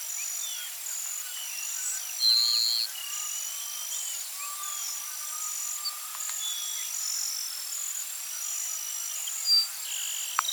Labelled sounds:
Grassland Sparrow (Ammodramus humeralis)
- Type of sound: song